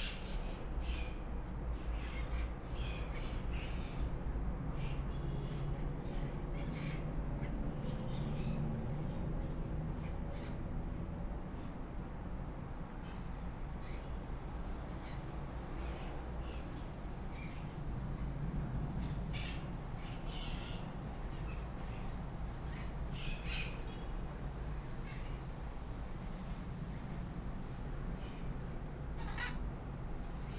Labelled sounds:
Mitred Parakeet (Psittacara mitratus)